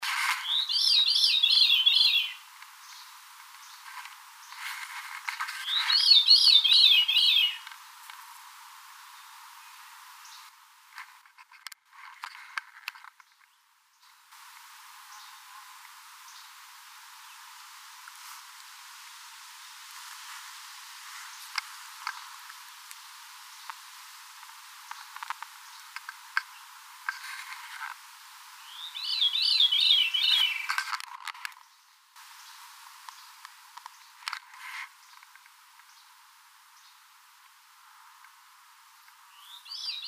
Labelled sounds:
Veery (Catharus fuscescens)
- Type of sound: song
- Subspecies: fuliginosus
- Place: Division No. 4, Subd. A (near La Poile), Division No. 4, Newfoundland and Labrador, Canada
- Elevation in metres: 140
- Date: 2015-07-11 17:00